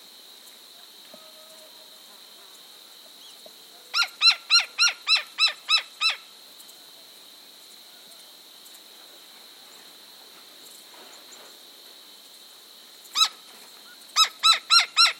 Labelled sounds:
Gila Woodpecker (Melanerpes uropygialis)
- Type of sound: call